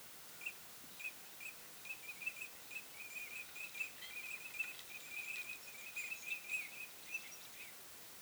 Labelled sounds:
Eurasian Teal (Anas crecca)
- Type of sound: call
- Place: Suedsee, Laupheim, Biberach, Tübingen, Baden-Württemberg, Germany
- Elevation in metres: 500
- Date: 2023-12-13 10:03